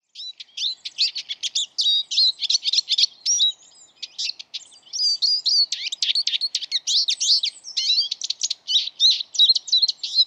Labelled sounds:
Eurasian Siskin (Spinus spinus)
- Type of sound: song
- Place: Bådahällan, Umeå Municipality, Västerbotten County, Sweden
- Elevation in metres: 0
- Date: 2023-04-15 09:30